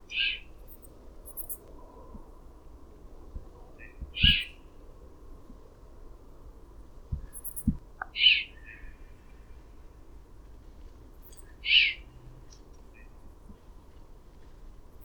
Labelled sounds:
Eurasian Eagle-Owl (Bubo bubo)
- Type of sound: begging call
- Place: Uppland, Sweden
- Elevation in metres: 18
- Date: 2021-09-03 21:00